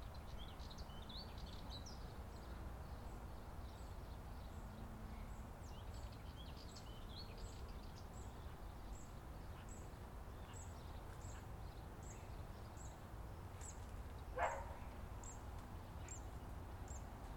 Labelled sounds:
Sardinian Warbler (Curruca melanocephala)
- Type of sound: song